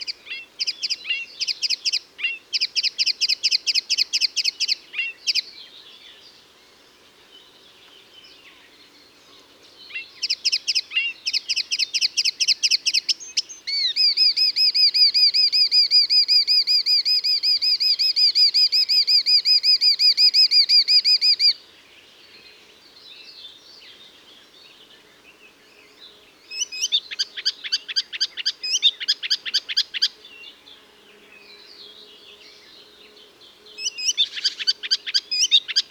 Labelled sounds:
Icterine Warbler (Hippolais icterina)
- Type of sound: song